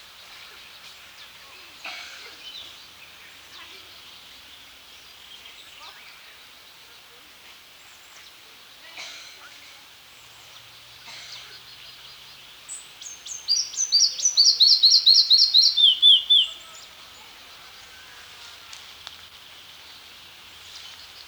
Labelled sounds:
Red-breasted Flycatcher (Ficedula parva)